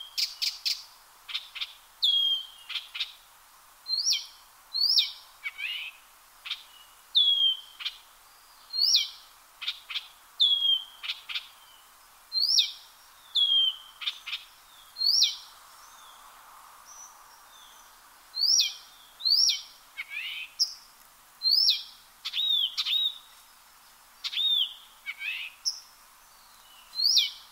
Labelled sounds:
Blyth's Reed Warbler (Acrocephalus dumetorum)